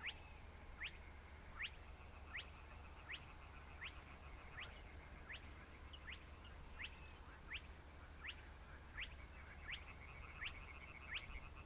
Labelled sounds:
Spotted Crake (Porzana porzana)
- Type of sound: song